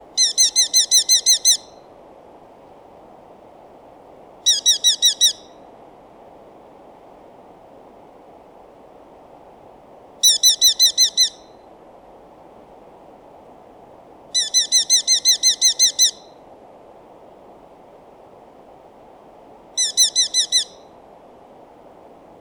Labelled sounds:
Eurasian Hobby (Falco subbuteo)
- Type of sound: call
- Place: Sönnerstgrundet, Umeå, Västerbottens län, Sweden
- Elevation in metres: 0
- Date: 2017-07-16 06:00